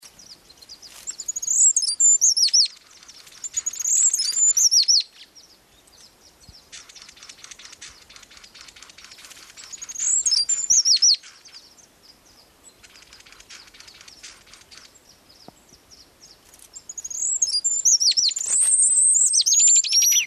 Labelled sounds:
Pale-naped Brushfinch (Atlapetes pallidinucha)
- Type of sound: song
- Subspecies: papallactae
- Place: Bosque Protector Cooperativa Jima Ltda. (Gualaquiza - Morona Santiago), Ecuador
- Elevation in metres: 3000
- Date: 2013-04-17 06:30